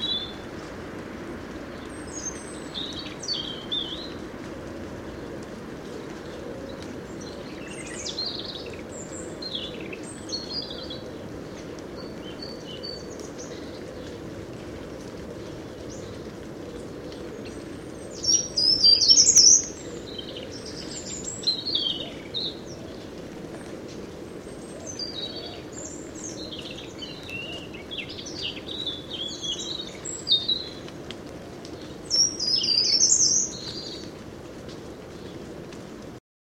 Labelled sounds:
Short-toed Treecreeper (Certhia brachydactyla)
- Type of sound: song